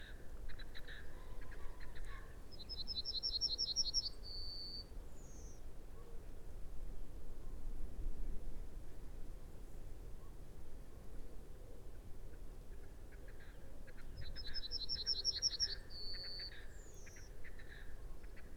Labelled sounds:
Yellowhammer (Emberiza citrinella)
- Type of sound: call, song
- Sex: male
- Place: Ryedale District (near West Lutton), North Yorkshire, England, United Kingdom
- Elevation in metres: 100
- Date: 2015-04-19 06:52